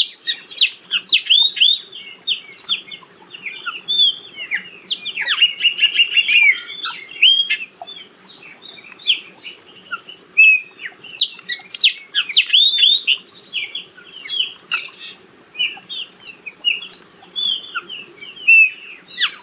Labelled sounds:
Chopi Blackbird (Gnorimopsar chopi)
- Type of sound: song